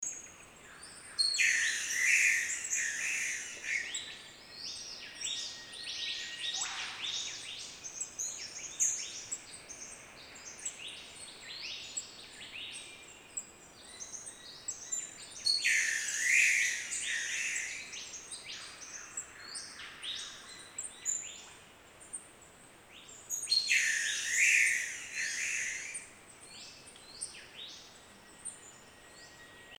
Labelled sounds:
Green Catbird (Ailuroedus crassirostris)
- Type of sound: call
- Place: Royal National Park, New South Wales, Australia
- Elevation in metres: 40
- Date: 2014-09-14 17:30
- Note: Taken from overnight recording, I was not present at the time. Recorded in a small patch of sub-tropical rainforest in the valley. Recording was amplified by 12db